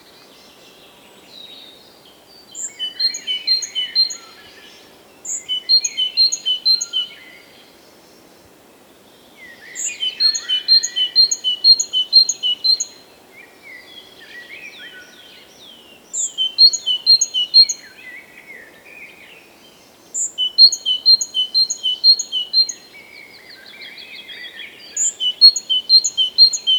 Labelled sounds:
Great Tit (Parus major)
- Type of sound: song